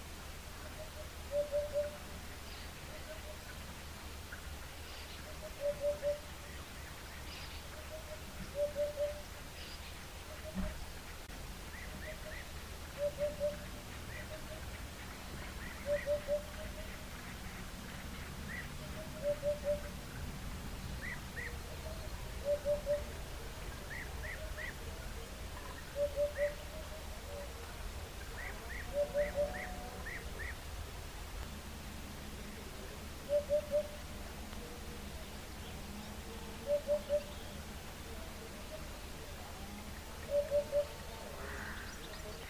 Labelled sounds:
Eurasian Hoopoe (Upupa epops)
- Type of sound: song